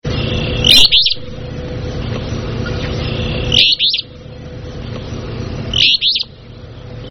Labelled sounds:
Alder Flycatcher (Empidonax alnorum)
- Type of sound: song
- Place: Lexington, MO, United States
- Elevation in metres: 250
- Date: 2006-05-23 08:00